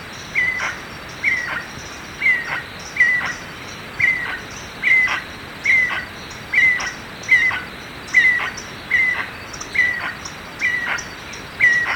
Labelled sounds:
Red-faced Guan (Penelope dabbenei)
- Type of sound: call